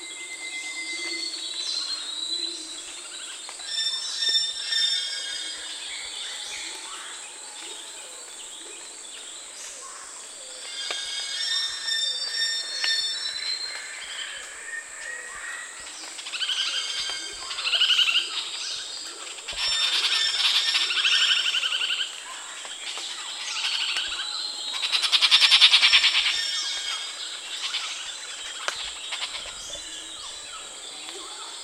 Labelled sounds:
Hooded Monarch (Symposiachrus manadensis)
- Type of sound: call